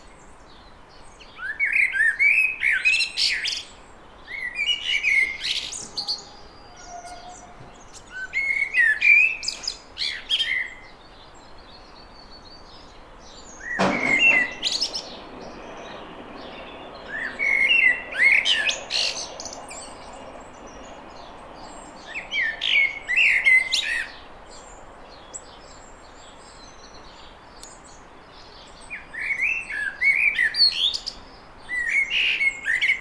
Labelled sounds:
Common Blackbird (Turdus merula)
- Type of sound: song